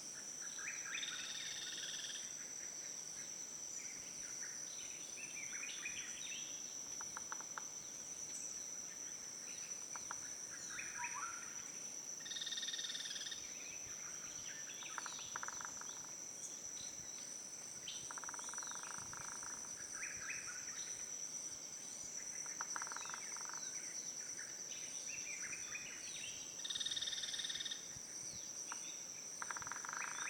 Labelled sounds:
Gabon Woodpecker (Dendropicos gabonensis)